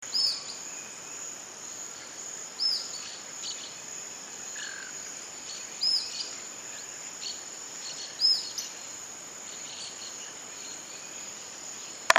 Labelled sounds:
Ruddy-tailed Flycatcher (Terenotriccus erythrurus)
- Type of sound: call
- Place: Marabá, Marabá, Pará, Brazil
- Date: 2015-09-22